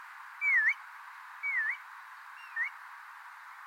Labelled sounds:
Bristle-thighed Curlew (Numenius tahitiensis)
- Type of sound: call
- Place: Kahuku, Honolulu County, Hawaii, United States
- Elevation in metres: 0
- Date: 2014-12-27 08:00